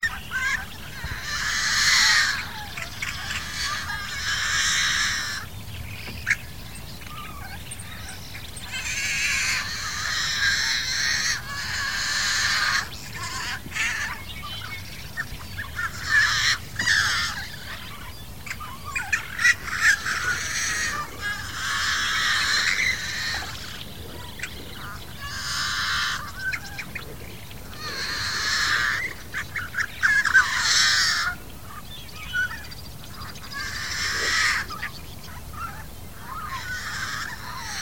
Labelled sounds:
Yellow-headed Blackbird (Xanthocephalus xanthocephalus)
- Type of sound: song
- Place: Yolo Bypass Wildlife Area, Yolo County, CA, United States
- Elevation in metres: 0
- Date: 2020-04-09 16:30